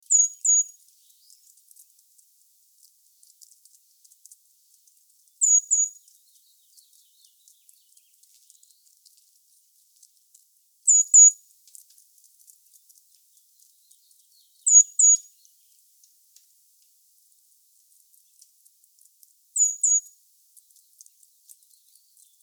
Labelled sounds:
Brown Creeper (Certhia americana)
- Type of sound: call
- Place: Boulder, Colorado, United States
- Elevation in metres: 1600
- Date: 2015-02-07 09:17
- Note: This is the same bird as in XC212528